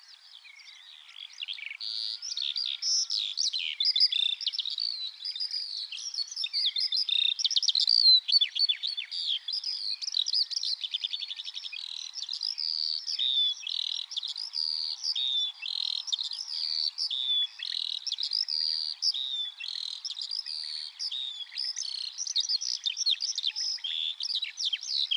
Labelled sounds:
Eurasian Skylark (Alauda arvensis)
- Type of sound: song
- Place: Réserve du GONm (near Saint-Sylvain), Calvados, Normandy, France
- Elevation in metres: 60
- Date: 2024-04-13 06:11